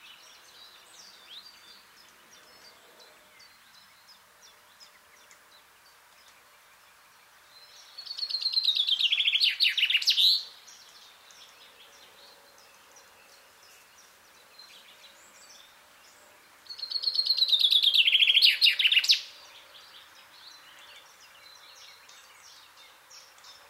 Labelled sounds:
Common Chaffinch (Fringilla coelebs)
- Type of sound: Song